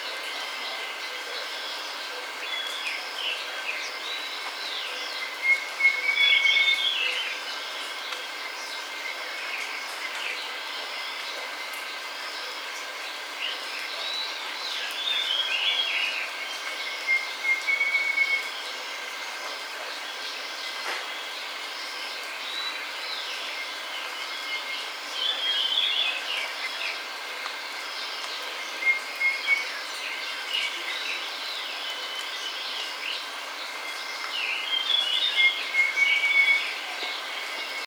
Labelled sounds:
Rufous-capped Babbler (Cyanoderma ruficeps)
- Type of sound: song